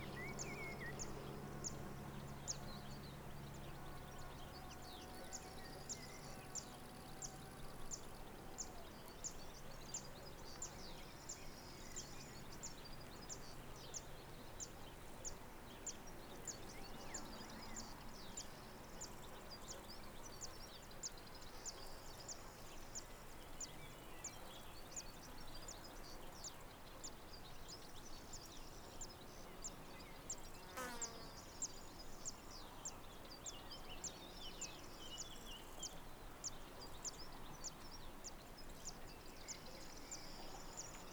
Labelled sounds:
Apulian Stone Grasshopper (Prionotropis appula)
- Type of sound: calling song